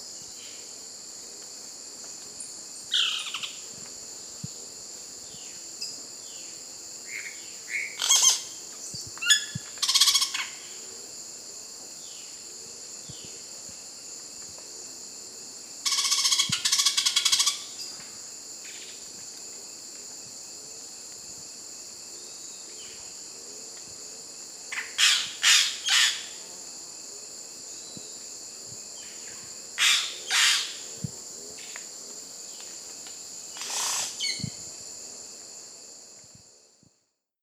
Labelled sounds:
Yellow-rumped Cacique (Cacicus cela)
- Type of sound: song